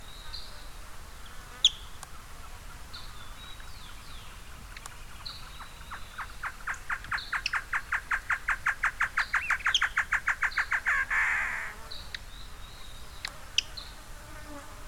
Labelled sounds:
Great Antshrike (Taraba major)